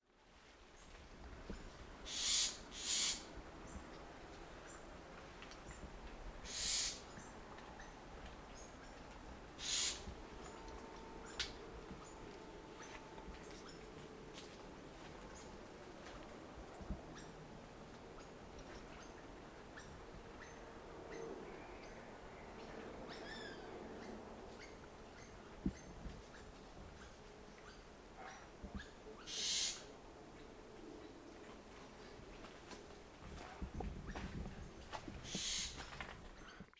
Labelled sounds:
Rufous-naped Bellbird (Aleadryas rufinucha)
- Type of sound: call
- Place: Kumul Lodge trail, Papua New Guinea
- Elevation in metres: 2800
- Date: 2017-08-09 10:30
- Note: Not seen; on edge of car park of lodge